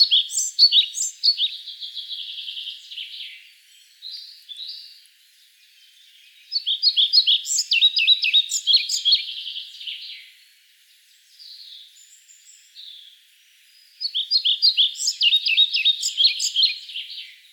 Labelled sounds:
European Pied Flycatcher (Ficedula hypoleuca)
- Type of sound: song